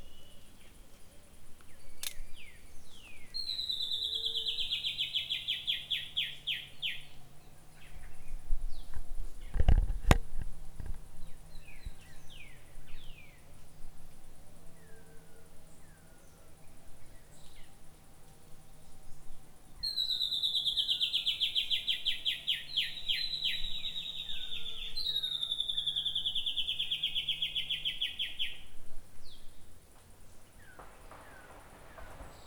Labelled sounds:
White-bellied Antbird (Myrmeciza longipes)
- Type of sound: song